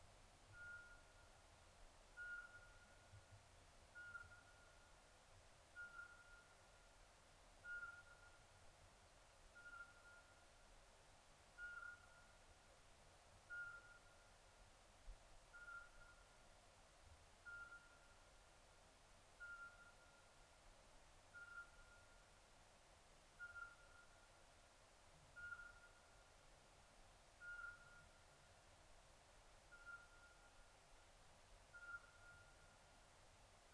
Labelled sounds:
Eurasian Pygmy Owl (Glaucidium passerinum)
- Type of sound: song
- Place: Spinkhemmet, Askeryd, Aneby Municipality, Jonkoping County, Sweden
- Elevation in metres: 280
- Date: 2024-02-24 06:00